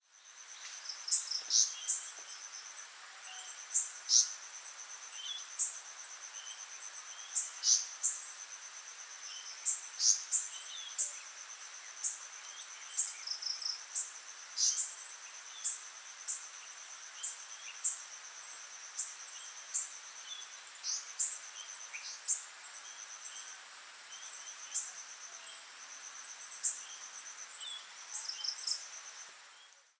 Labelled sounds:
Scarlet-breasted Flowerpecker (Prionochilus thoracicus)
- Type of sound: call
- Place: Gunung Kijang, Bintan Regency, Riau Islands, Indonesia
- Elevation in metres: 30
- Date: 2024-04-06 17:30